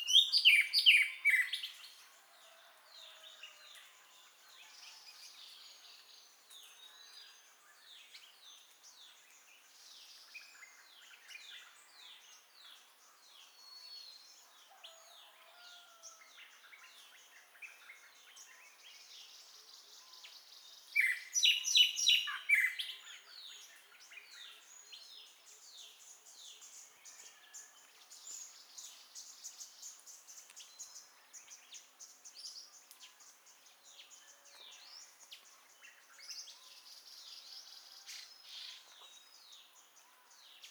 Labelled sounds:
Lesser Racket-tailed Drongo (Dicrurus remifer)
- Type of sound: song